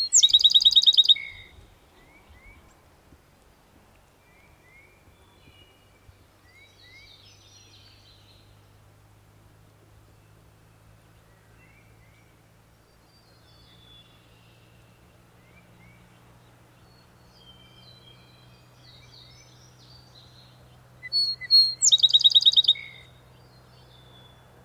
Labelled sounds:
Song Sparrow (Melospiza melodia)
- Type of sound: song